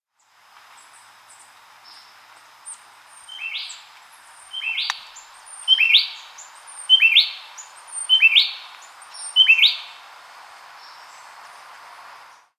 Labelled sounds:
Grey-breasted Wood Wren (Henicorhina leucophrys)
- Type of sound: song
- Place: Abra Patricia road, San Martín, Peru
- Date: 2007-12-28 16:30
- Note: ID certainty 100%. (Archiv. tape 523 side A track 44 seq. A)